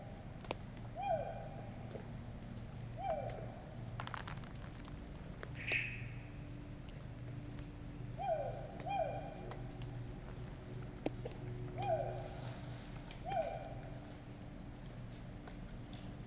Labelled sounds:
Australian Boobook (Ninox boobook)
- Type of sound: call
- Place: Horsnell Gully, Adelaide Hills Council, South Australia, Australia
- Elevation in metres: 360
- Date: 2022-05-27 04:00
- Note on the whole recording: A type of Boobook Owl call that Marc Anderson describes as a "yeow" call (cf. XC593107), including trilling during the second round of calls. Background sounds include Brushtail Possum; female Koala; infrequent single calls of amphibian, very likely Pseudophryne bibroni (Bibron's Toadlet, Brown Toadlet); anthropogenic mechanical noise throughout, possibly a streetsweeper. Cold, windless night with heavy condensation, condensed water frequently dripping from trees